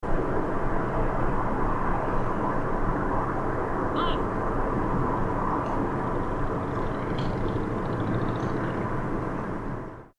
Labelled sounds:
Eurasian Bittern (Botaurus stellaris)
- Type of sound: nocturnal flight call
- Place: Pihlajamäki, Helsinki, Uusimaa, Finland
- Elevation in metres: 40
- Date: 2021-10-13 21:09